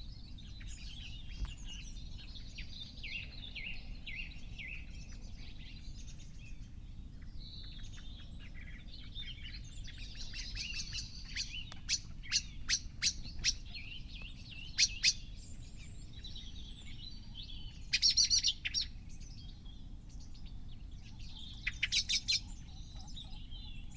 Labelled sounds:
European Robin (Erithacus rubecula)
- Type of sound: song